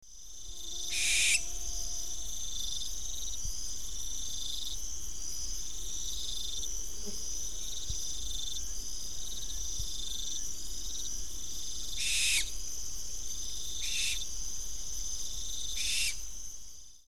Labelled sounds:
American Barn Owl (Tyto furcata)
- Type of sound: alarm call
- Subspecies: hellmayri
- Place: Mana, French Guiana
- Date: 2008-07-24 22:00